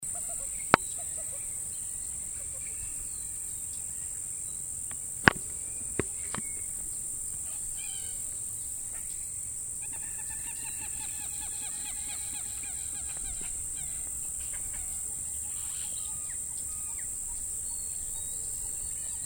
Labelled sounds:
Common Gallinule (Gallinula galeata)
- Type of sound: song
- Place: La Ensenada, Santa Bárbara, Honduras
- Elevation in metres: 650
- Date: 2016-02-01 07:00